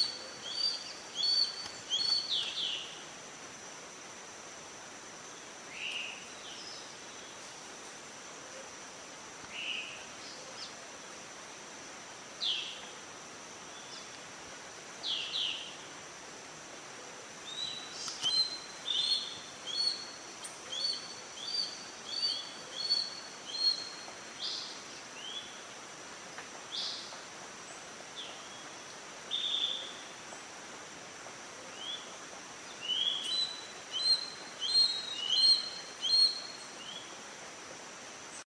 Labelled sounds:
Harris's Hawk (Parabuteo unicinctus)
- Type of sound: song